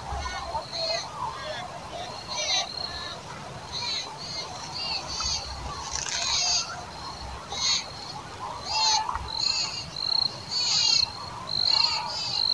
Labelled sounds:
Large Grey Babbler (Argya malcolmi)